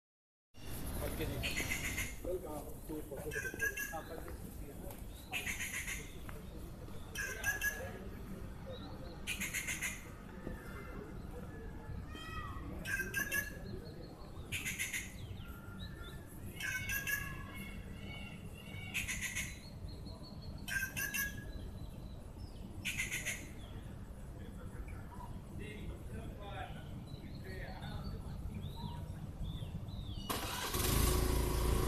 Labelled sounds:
Rufous Treepie (Dendrocitta vagabunda)
- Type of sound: call
- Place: Kanpur, Kanpur Nagar, Uttar Pradesh, India
- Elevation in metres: 140
- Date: 2017-05-09 18:30
- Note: The recording was not modified